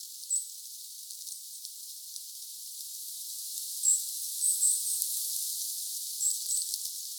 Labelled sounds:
Golden-crowned Kinglet (Regulus satrapa)
- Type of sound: flight call
- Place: Deep Run Preserve (near Old Bridge), Middlesex County, New Jersey, United States
- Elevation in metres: 0
- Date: 2022-01-21 08:00